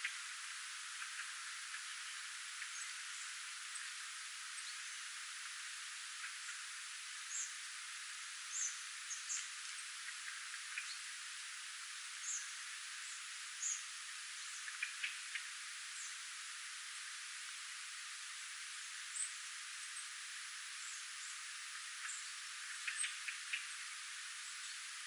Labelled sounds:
Hawfinch (Coccothraustes coccothraustes)
- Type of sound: call